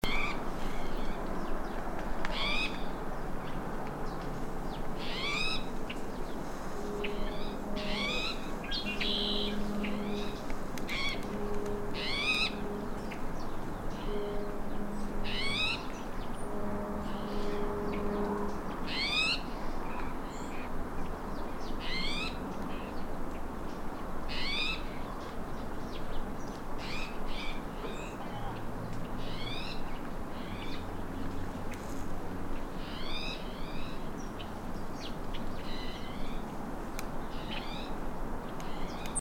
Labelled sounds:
Spotted Towhee (Pipilo maculatus)
- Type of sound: call
- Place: Swan Lake, Victoria, Vancouver Island, BC, Canada
- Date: 2012-11-11 08:35